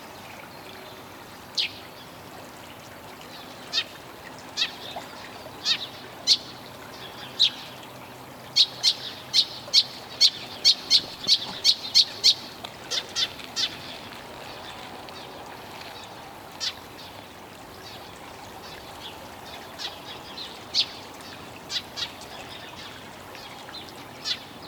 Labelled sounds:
Eurasian Tree Sparrow (Passer montanus)
- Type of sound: call, song
- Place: Meiningen, Bezirk Feldkirch, Vorarlberg, Austria
- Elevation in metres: 420
- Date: 2021-03-07 08:15
- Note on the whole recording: two birds in a bush